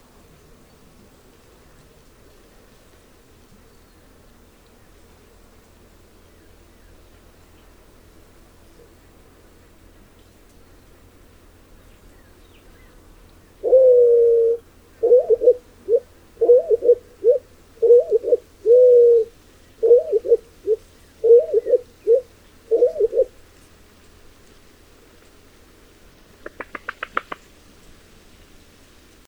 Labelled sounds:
White-crowned Pigeon (Patagioenas leucocephala)
- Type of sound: song